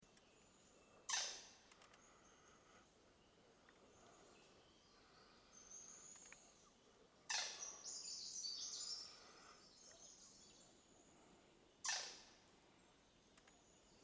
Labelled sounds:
Blue Coua (Coua caerulea)
- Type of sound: call
- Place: Spiny Forest, Mangily, Toliara, Madagascar
- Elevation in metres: 10
- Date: 2018-09-06 10:00